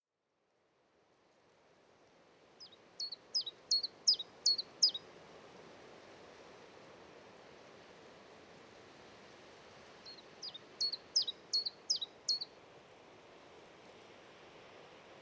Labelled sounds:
Common Chiffchaff (Phylloscopus collybita)
- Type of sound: song
- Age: adult
- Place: Arrondissement de Rennes (near Paimpont), Ille-et-Vilaine, Bretagne, Station biologique de Paimpont (SBP), France
- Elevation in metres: 160
- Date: 2023-03-29 17:30
- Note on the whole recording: In the wind